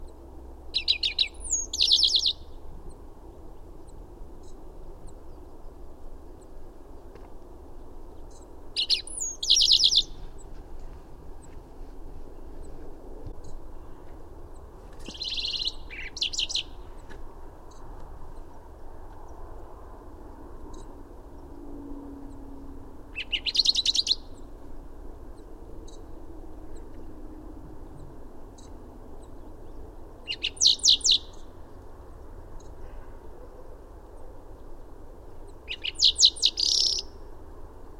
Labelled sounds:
Spotted Towhee (Pipilo maculatus)
- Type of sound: song
- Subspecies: macronyx
- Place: La Cima, Distrito Federal, Mexico
- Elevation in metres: 3100
- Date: 2017-01-27 09:30